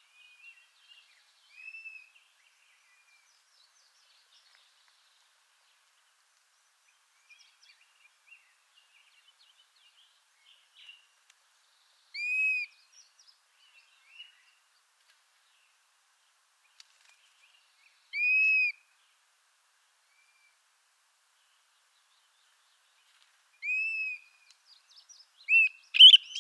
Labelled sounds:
Dusky-capped Flycatcher (Myiarchus tuberculifer)
- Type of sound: call